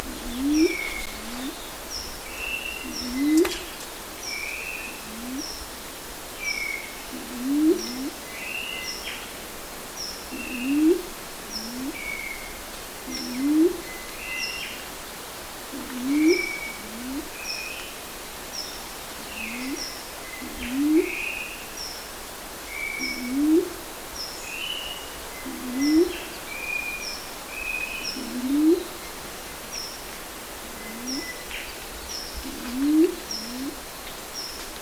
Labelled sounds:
Red-eared Fruit Dove (Ptilinopus fischeri)
- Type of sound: call
- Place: Lore Lindu National Park, Sulawesi, Indonesia
- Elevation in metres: 1900
- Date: 2014-09-10 09:00